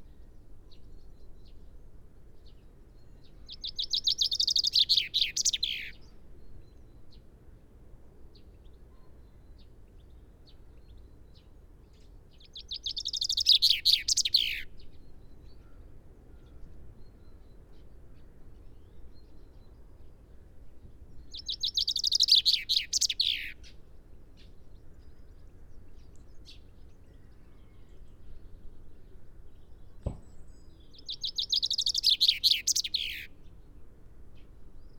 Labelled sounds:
Common Chaffinch (Fringilla coelebs)
- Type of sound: song